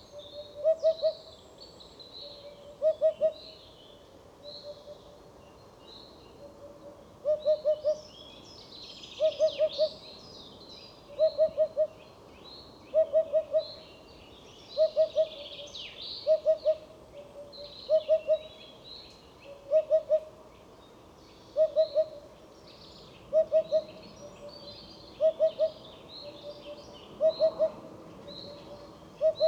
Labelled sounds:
Eurasian Hoopoe (Upupa epops)
- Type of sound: song